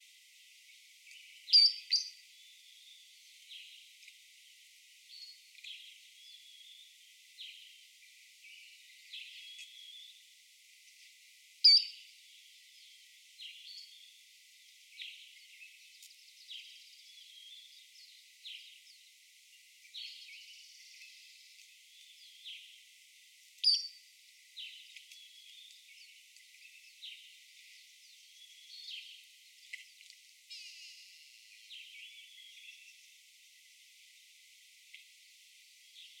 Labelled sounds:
Three-banded Plover (Charadrius tricollaris)
- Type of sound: call
- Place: Hoedspruit, South Africa
- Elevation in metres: 550
- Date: 2020-09-07 08:30
- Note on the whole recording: The plover gives an intermittent piping note while feeding on a muddy spur on the edge of a dam